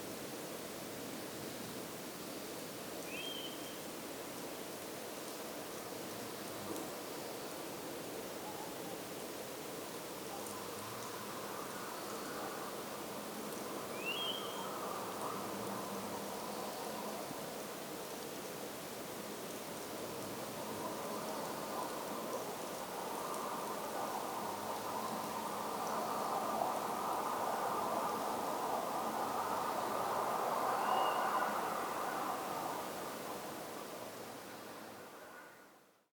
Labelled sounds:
Eurasian Stone-curlew (Burhinus oedicnemus)